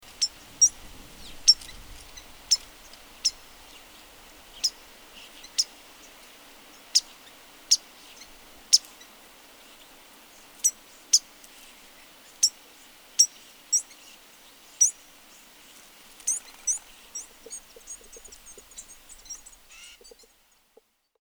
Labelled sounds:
Buff-throated Warbling Finch (Microspingus lateralis)
- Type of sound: chamado
- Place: PARNA do Caparaó - Casa Queimada, Brazil
- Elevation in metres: 2195
- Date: 2019-02-15 12:15